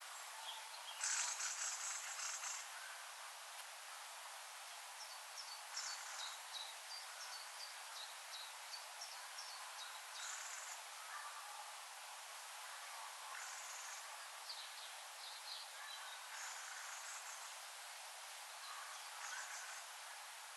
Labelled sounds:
Mistle Thrush (Turdus viscivorus)
- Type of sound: alarm call
- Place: East of awo-Senioren Haunstetten - near Augsburg, Germany
- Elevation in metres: 500
- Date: 2015-06-12 10:00